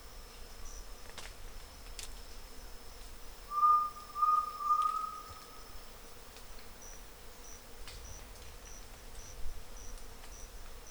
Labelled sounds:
Undulated Tinamou (Crypturellus undulatus)
- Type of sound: song